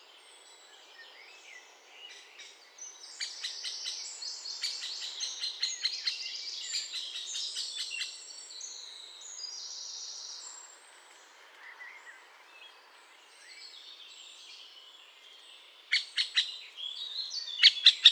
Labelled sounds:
Middle Spotted Woodpecker (Dendrocoptes medius)